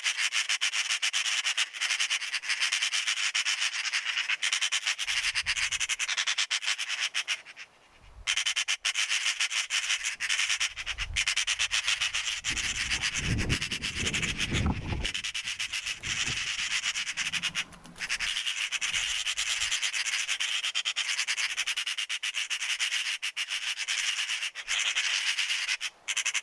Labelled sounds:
Eurasian Magpie (Pica pica)
- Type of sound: call